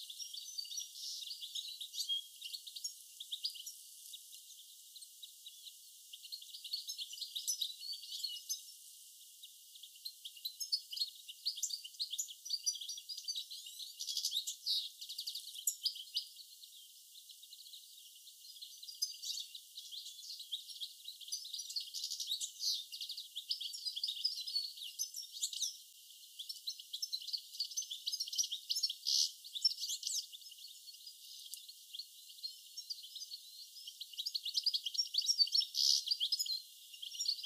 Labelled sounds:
European Goldfinch (Carduelis carduelis)